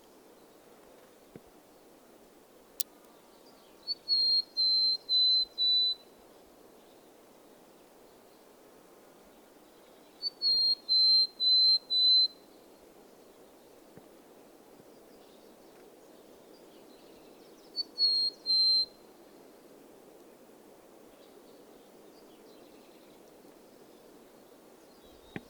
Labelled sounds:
Mountain Chickadee (Poecile gambeli)
- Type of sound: song